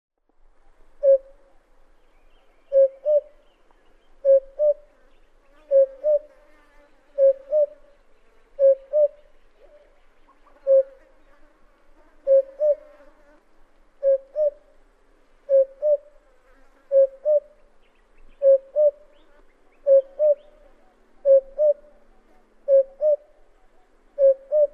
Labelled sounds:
African Cuckoo (Cuculus gularis)
- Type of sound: song
- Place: Mole National Park, Ghana
- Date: 2022-03-15 18:00